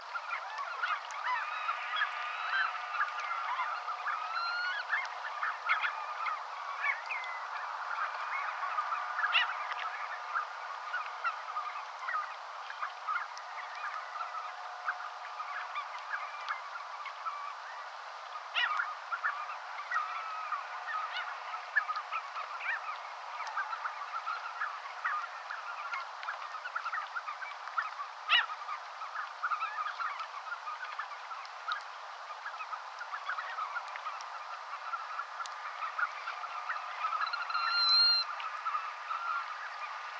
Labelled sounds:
Red Knot (Calidris canutus)
- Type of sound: call
- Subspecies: islandica
- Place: Balsfjord, Troms, Norway
- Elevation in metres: 0
- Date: 2016-05-17 19:30
- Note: Zoom H5, Teling Stereo